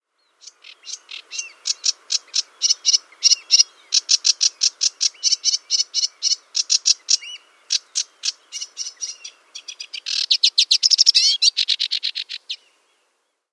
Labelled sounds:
Sedge Warbler (Acrocephalus schoenobaenus)
- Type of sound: song
- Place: Hammervatnet, Levanger, Nord-Trøndelag, Norway
- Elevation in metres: 20
- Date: 2017-06-27 07:00